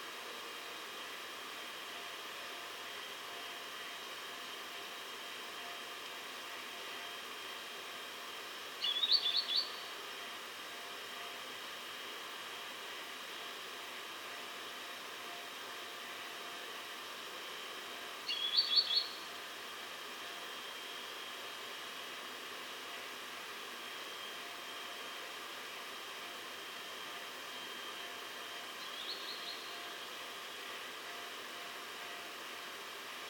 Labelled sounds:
Wood Sandpiper (Tringa glareola)
- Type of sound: nocturnal flight call